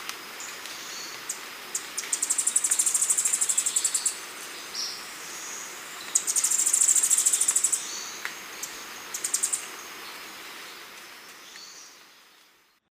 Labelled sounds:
Rufous-throated Tanager (Ixothraupis rufigula)
- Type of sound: call